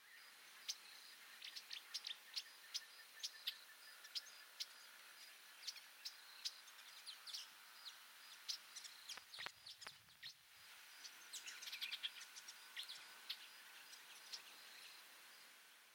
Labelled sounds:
Western Bluebill (Spermophaga haematina)
- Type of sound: call
- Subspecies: haematina
- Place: Libassa Ecolodge, Margibi, Liberia
- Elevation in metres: 5
- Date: 2015-06-14 07:30
- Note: Pair in coastal scrub. Possibly also Orange Weaver calls towards the end. Same birds as XC252984